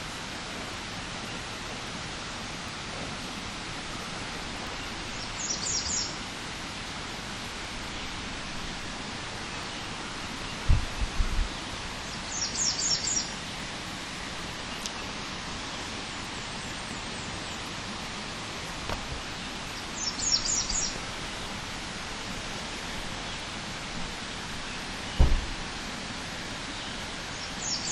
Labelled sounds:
American Redstart (Setophaga ruticilla)
- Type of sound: song